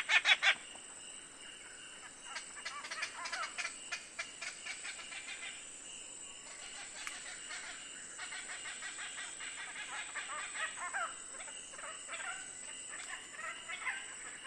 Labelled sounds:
Swamp Palm Bulbul (Thescelocichla leucopleura)